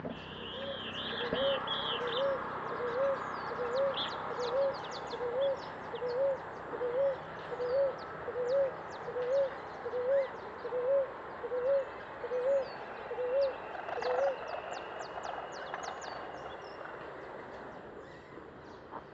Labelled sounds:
Ruddy Ground Dove (Columbina talpacoti)
- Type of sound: song
- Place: Parque Nacional del Arroz (La Guaira)Estación Ferrocarril Caldas Viejo, Alvarado, Tolima, Colombia
- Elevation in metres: 400
- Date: 2020-01-10 12:08